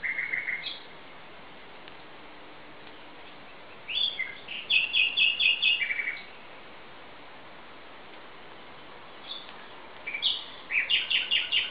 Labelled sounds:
Common Nightingale (Luscinia megarhynchos)